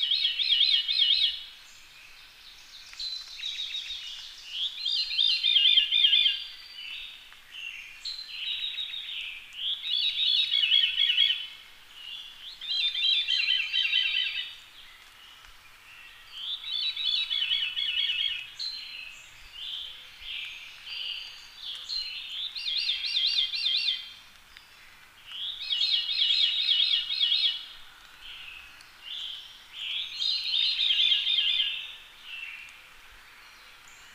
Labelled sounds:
Veery (Catharus fuscescens)
- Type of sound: song